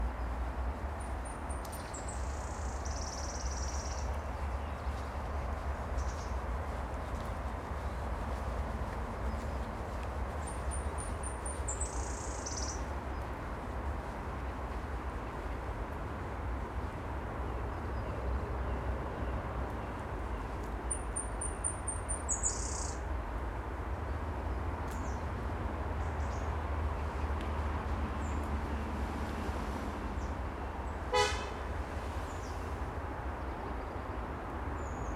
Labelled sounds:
Gansu Leaf Warbler (Phylloscopus kansuensis)
- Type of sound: song
- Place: Beishan Meiliyuan, Xining, Qinghai, China
- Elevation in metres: 2200
- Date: 2022-07-17 10:12